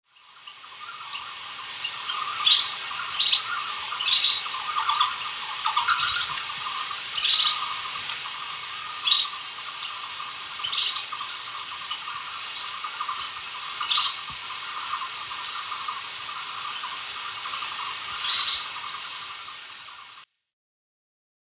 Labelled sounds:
Black-chinned Yuhina (Yuhina nigrimenta)
- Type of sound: call
- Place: Tam Dao, Vietnam